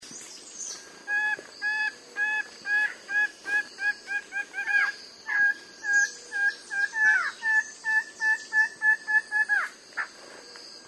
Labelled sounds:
Plain-winged Antshrike (Thamnophilus schistaceus)
- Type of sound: call, song
- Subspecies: schistaceus
- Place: Serra dos Carajás. Rio Itacaiúnas, Brazil
- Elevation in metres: 170
- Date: 2005-10-28 16:21
- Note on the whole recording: Terra firme forest. Natural song by a least four birds (two pairs)